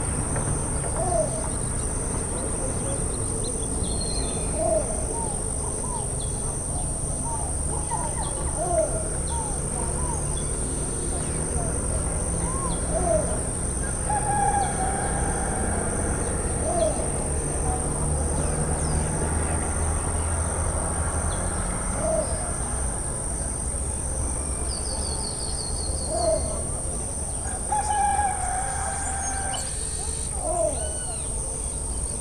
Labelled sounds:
Least Bittern (Ixobrychus exilis)
- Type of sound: song
- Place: Lago de Firminópolis, Goiás, Brazil
- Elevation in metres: 650
- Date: 2024-02-12 8:02